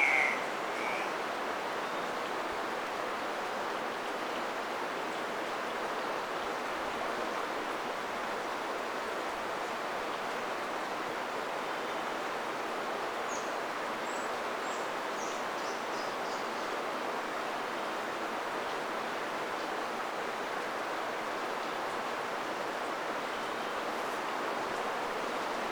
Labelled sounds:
Andean Cock-of-the-rock (Rupicola peruvianus)
- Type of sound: song